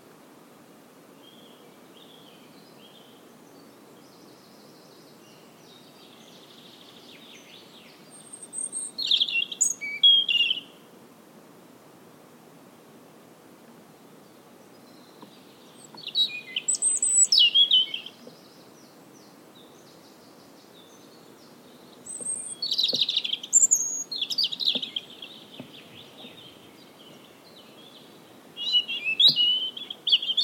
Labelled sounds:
European Robin (Erithacus rubecula)
- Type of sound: song